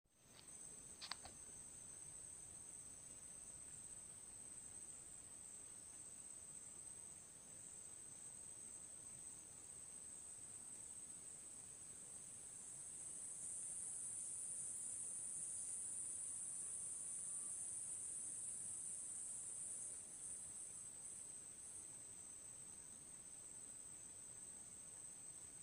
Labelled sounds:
Choco Tinamou (Crypturellus kerriae)
- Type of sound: song
- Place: Tundo trail, Bahía Solano, Colombia
- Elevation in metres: 40
- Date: 2017-03-29 10:30
- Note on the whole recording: Calling from dense, large stand of Heliconia, very wet ground underneath